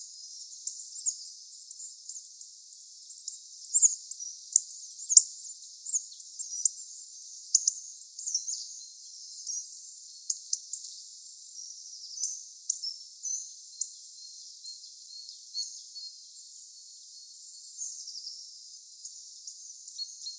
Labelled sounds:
Hawfinch (Coccothraustes coccothraustes)
- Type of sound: alarm call, call, flight call
- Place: Brin-sur-Seille, Meurthe-et-Moselle, Grand Est, France
- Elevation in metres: 240
- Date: 2017-02-04 10:00